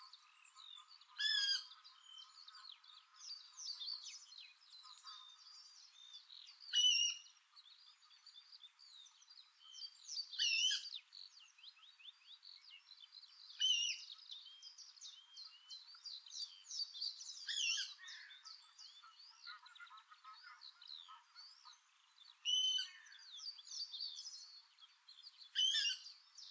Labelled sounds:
Water Rail (Rallus aquaticus)
- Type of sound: call
- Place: Oder-Spree (near Tauche), Brandenburg, Germany
- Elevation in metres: 40
- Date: 2024-03-30 08:51